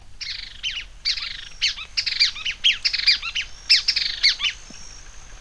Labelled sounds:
Lesser Wagtail-Tyrant (Stigmatura napensis)
- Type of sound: song
- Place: Orinoco river islands, Amazonas, Venezuela
- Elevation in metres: 100
- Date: 1997-03-28 06:30
- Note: ID certainty 100%. (Archiv. tape 58 side B track 24 seq. B)